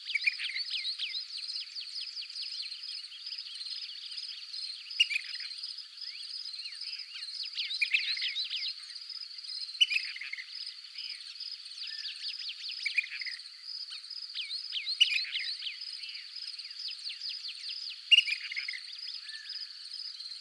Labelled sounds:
Ash-throated Flycatcher (Myiarchus cinerascens)
- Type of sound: dawn song